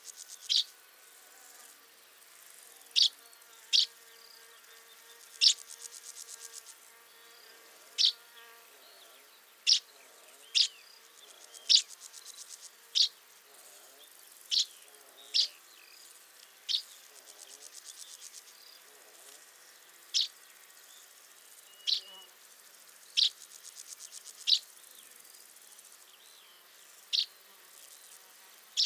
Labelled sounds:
Eurasian Tree Sparrow (Passer montanus)
- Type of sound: call